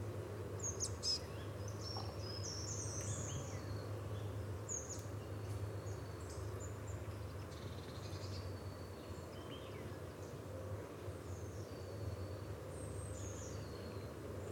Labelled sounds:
Marsh Tit (Poecile palustris)
- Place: Saint-Savinien, Charente-Maritime, Nouvelle-Aquitaine, France
- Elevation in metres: 10
- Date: 2021-01-16